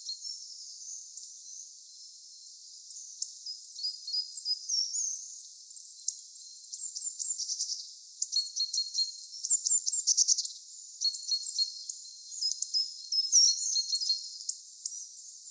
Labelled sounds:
Hawfinch (Coccothraustes coccothraustes)